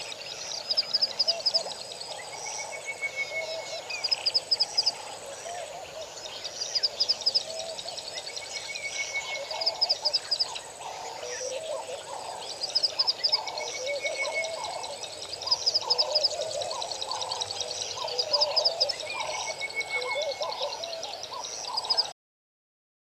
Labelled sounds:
Orange-breasted Bushshrike (Chlorophoneus sulfureopectus)
- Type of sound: call